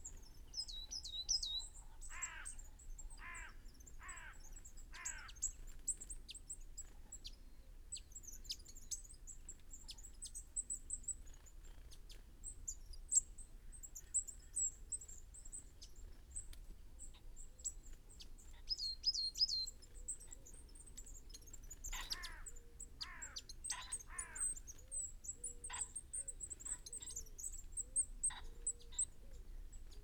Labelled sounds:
Coal Tit (Periparus ater)